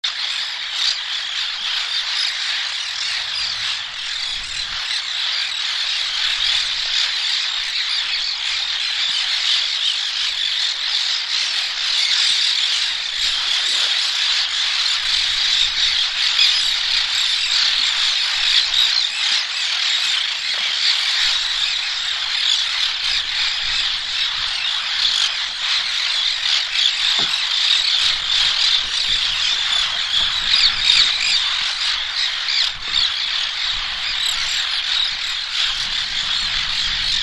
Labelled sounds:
White-winged Tern (Chlidonias leucopterus)
- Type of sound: call
- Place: Mabamba Swamp, Uganda
- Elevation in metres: 1135
- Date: 2015-09-09 13:41